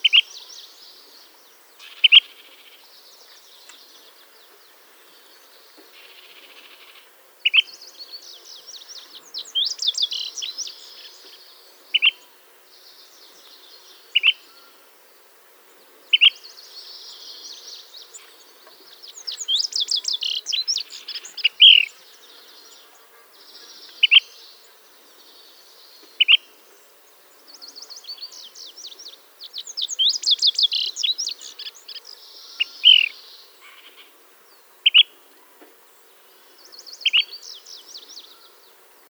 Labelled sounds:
Ash-throated Flycatcher (Myiarchus cinerascens)
- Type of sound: call